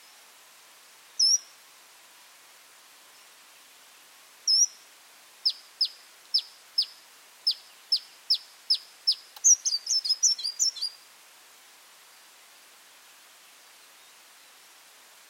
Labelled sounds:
Malachite Sunbird (Nectarinia famosa)
- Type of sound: song